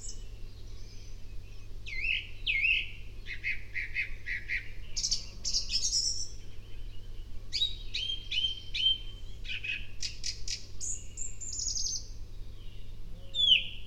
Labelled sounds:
Song Thrush (Turdus philomelos)
- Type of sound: dawn song